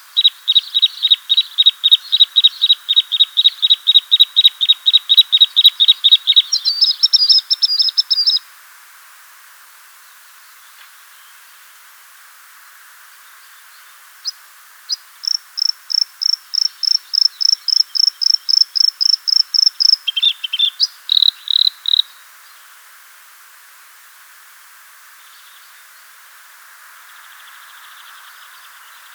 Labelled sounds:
Bluethroat (Luscinia svecica)